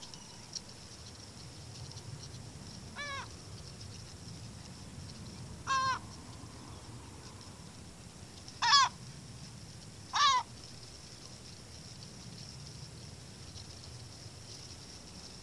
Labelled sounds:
Lesser Black-backed Gull (Larus fuscus)
- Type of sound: nocturnal flight call
- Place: Ballycotton, County Cork, Ireland
- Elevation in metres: 0
- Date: 2022-08-20 02:00